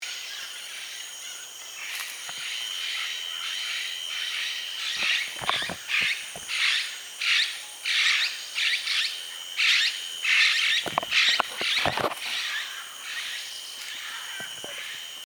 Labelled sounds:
Blue-headed Parrot (Pionus menstruus)
- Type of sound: call, flight call
- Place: Cristalino Jungle Lodge, Alta Floresta, Mato Grosso, Brazil
- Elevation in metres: 260
- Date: 2018-08-03 16:00